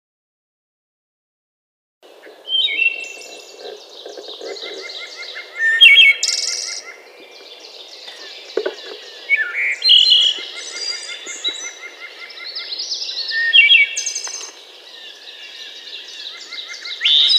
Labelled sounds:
Wood Thrush (Hylocichla mustelina)
- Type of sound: song
- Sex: male
- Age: adult
- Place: Hill Higher State Forest (near Panama), Chautauqua County, New York, United States
- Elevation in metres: 500
- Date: 2023-05-12 07:30
- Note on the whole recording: High Pass Filter Used at 250 hZ. Background Species: White-breasted Nuthatch, Blue Jay, Common Yellowthroat